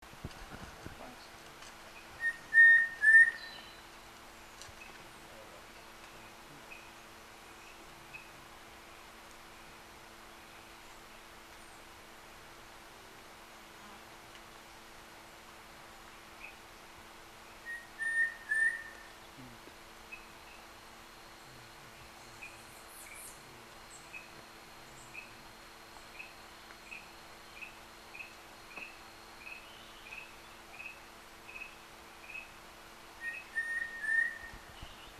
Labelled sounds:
Yellow-breasted Antpitta (Grallaria flavotincta)
- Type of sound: song
- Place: Alto Galapagos, Colombia
- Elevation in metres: 1900
- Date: 2010-01-31 07:00
- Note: Not seen. Altitude approx